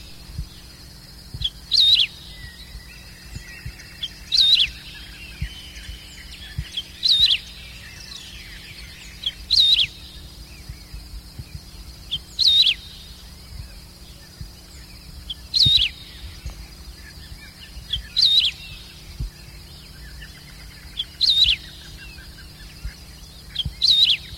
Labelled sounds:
Wedge-tailed Grass Finch (Emberizoides herbicola)
- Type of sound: song